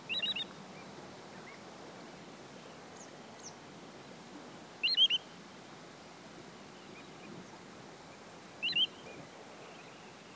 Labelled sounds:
Terek Sandpiper (Xenus cinereus)